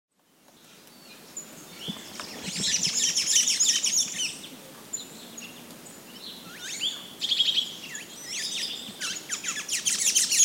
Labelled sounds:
Blue-grey Tanager (Thraupis episcopus)
- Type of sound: call, song
- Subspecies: quaesita
- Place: Reserva Natural La Ceiba (Zapotillo - Loja) Cabeza de Toro, Ecuador
- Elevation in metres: 460
- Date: 2014-09-03 07:00